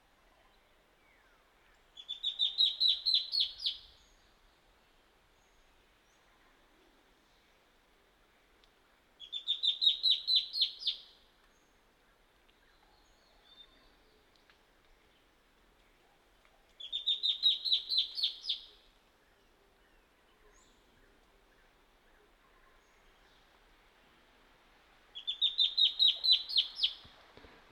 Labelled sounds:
Black-throated Antbird (Myrmophylax atrothorax)
- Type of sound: song
- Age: adult
- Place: San Ignacio de Velasco (near Leticia), José Miguel de Velasco, Santa Cruz Department, Bolivia
- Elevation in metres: 220
- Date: 2021-05-07 08:02
- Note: Terra firme, road side. Bird responding on XC654904